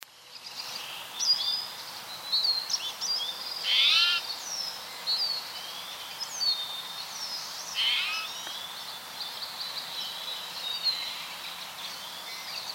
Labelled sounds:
Spotted Towhee (Pipilo maculatus)
- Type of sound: call
- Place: Oaks Bottom NWR, Portland, Multnomah County, Oregon, United States
- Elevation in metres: 0
- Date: 2018-04-25 12:24